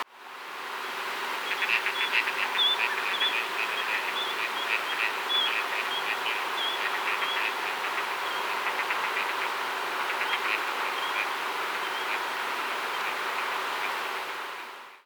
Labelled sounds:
Gadwall (Mareca strepera)
- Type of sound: nocturnal flight call
- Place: Nävekvarn, Nyköping Municipality, Södermanlands län, Sweden
- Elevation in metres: 40
- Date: 2023-04-29 00:30